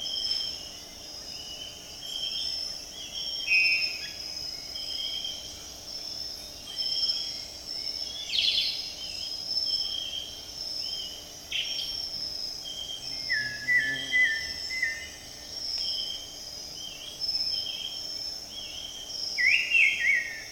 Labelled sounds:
Lawrence's Thrush (Turdus lawrencii)